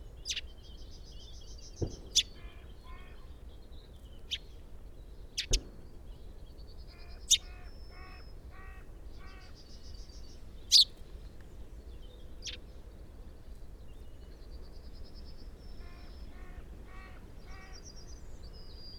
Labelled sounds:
Eurasian Tree Sparrow (Passer montanus)
- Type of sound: call